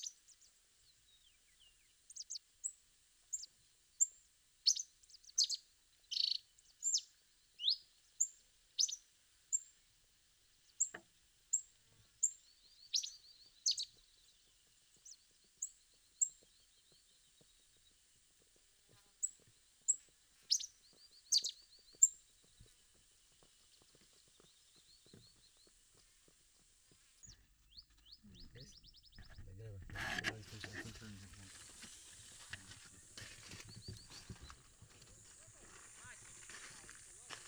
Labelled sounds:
Botteri's Sparrow (Peucaea botterii)